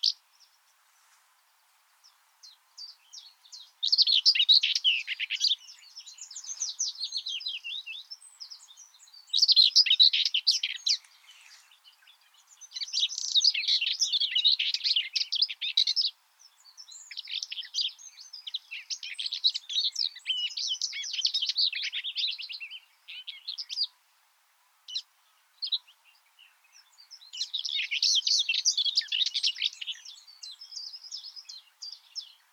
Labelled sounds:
Common Whitethroat (Curruca communis)
- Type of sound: song